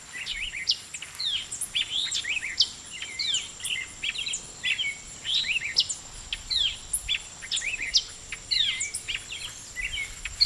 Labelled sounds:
White-eyed Vireo (Vireo griseus)
- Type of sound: song
- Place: Sandy Hook, Monmouth Co., NJ, United States
- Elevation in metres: 0
- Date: 2019-08-09 08:00